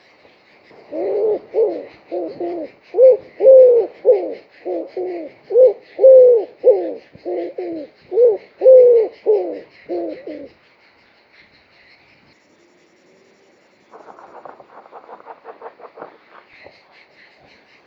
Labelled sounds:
Common Wood Pigeon (Columba palumbus)
- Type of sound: song, wing flapping
- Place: Hyères, Var, Provence-Alpes-Côte d'Azur, France
- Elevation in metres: 60
- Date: 2017-06-20 07:00